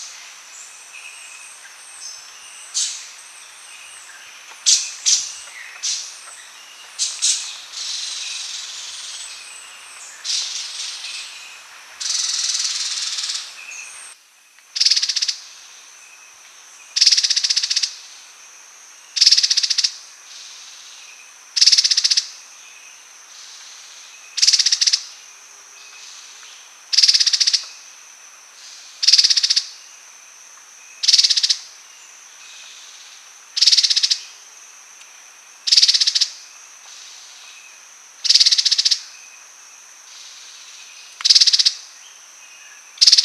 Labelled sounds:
Scalloped Antbird (Myrmoderus ruficauda)
- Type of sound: alarm call, call
- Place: Estação Ecológica de Murici, Murici, Alagoas, Brazil
- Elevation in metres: 590
- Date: 2007-04-19 13:40
- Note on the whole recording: DCB 577-6, natural and after play-back